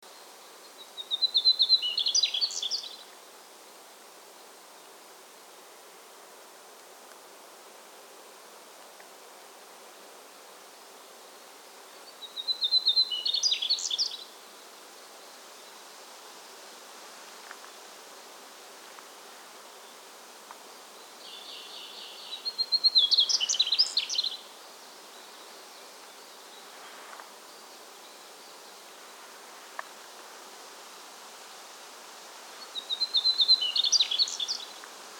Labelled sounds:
Mugimaki Flycatcher (Ficedula mugimaki)
- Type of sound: song
- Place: Turochaksky District, Altay, Russian Federation
- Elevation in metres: 440
- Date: 2013-06-25